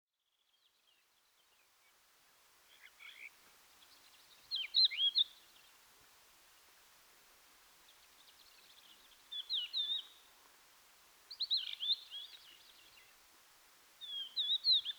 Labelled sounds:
Crested Lark (Galerida cristata)
- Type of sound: song
- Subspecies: subtaurica
- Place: Khar Turan National Park (near Biyārjomand), Shahrud, Semnan, Iran
- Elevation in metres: 1100
- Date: 2017-04-19 06:50